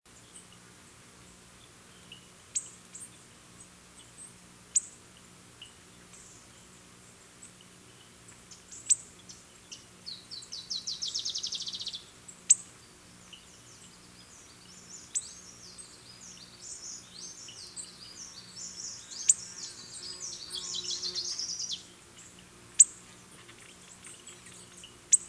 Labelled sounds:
Grey-hooded Bush Tanager (Cnemoscopus rubrirostris)
- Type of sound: call
- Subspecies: rubrirostris
- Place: Loja: Cerro Acanamá, Ecuador
- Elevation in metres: 3100
- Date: 1992-11-06 05:55